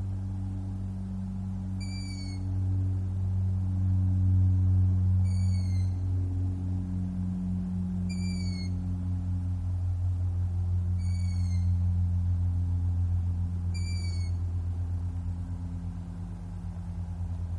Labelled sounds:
Long-eared Owl (Asio otus)
- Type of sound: begging call